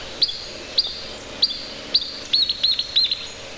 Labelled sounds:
Black-capped Flycatcher (Empidonax atriceps)
- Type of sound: dawn song
- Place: Bajo Gloria, Genesis II Natural Area, Costa Rica
- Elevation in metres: 2300
- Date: 1992-03-23